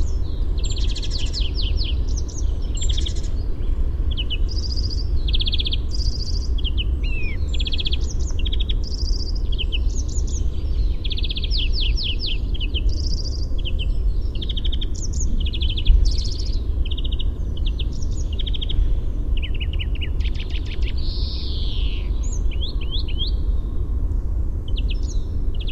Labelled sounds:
European Greenfinch (Chloris chloris)
- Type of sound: song